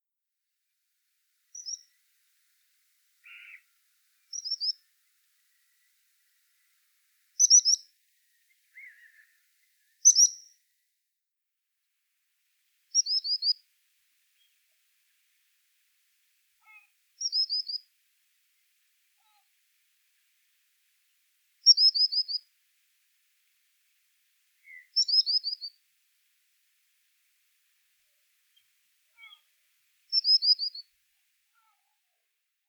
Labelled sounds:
Common Sandpiper (Actitis hypoleucos)
- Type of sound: flight call
- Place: La Guérinière, Vendée, Pays de la Loire, France
- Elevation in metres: 0
- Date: 2016-08-01 20:36